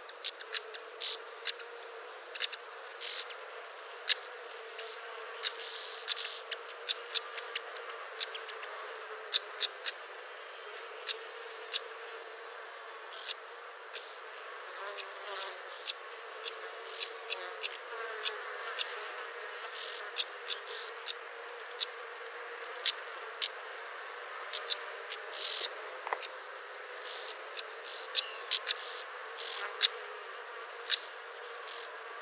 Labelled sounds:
European Stonechat (Saxicola rubicola)